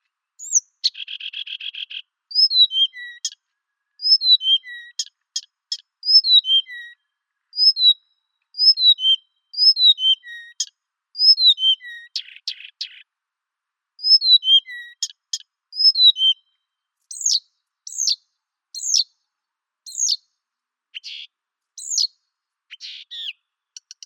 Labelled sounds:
Blyth's Reed Warbler (Acrocephalus dumetorum)
- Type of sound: song